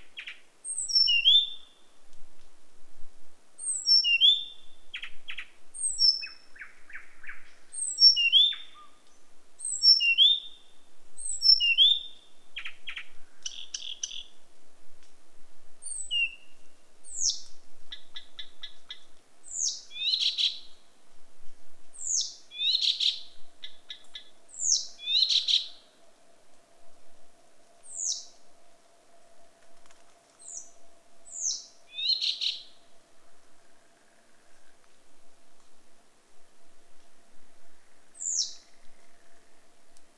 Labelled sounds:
Blyth's Reed Warbler (Acrocephalus dumetorum)